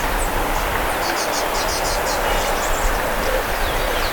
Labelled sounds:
Black-faced Grassquit (Melanospiza bicolor)
- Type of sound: song
- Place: Castries, St. Lucia, St Lucia
- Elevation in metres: 45
- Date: 1994-04-26